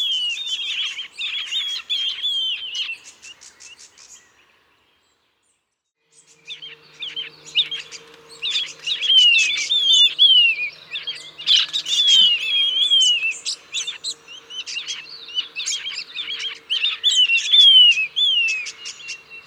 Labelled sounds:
Shining Bronze Cuckoo (Chrysococcyx lucidus)
- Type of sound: call